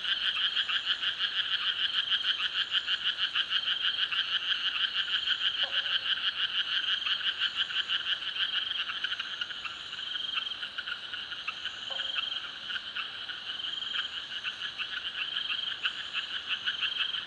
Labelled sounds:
Broad-palmed Frog (Litoria latopalmata)
- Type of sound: advertisement call